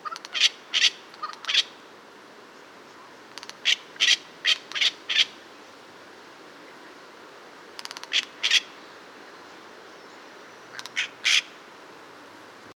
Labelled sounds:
Little Wattlebird (Anthochaera chrysoptera)
- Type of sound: song